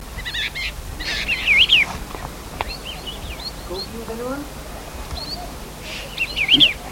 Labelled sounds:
Giant Babax (Pterorhinus waddelli)
- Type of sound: call
- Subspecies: waddelli
- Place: 1 hour from Lhasa, China
- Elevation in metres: 1
- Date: 2005-06-24
- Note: Previously published on AVoCet as AV4849. Certainty: 100%. ID determined by: not specifically indicated; recordist normally sees birds recorded and indicates if any question; similar to some notes in AV 3919. GPS: rough estimate from Google Earth. Habitat: steep scrubby slopes, heavily grazed. chattering calls narration sounds fast